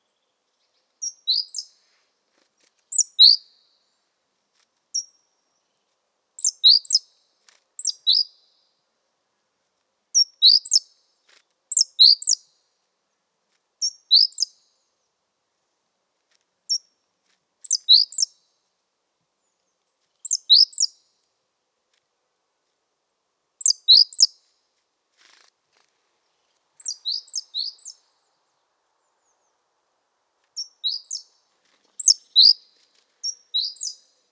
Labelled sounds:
Great Tit (Parus major)
- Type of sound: call, flight call
- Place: Arbonne-la-Forêt, Seine-et-Marne, Île-de-France, France
- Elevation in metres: 80
- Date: 2021-01-31 08:00